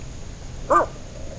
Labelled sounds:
American White Ibis (Eudocimus albus)
- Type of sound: alarm call
- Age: adult
- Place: Topolobampo, Ahome, Sinaloa, Mexico
- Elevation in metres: 40
- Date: 2020-07-03 07:00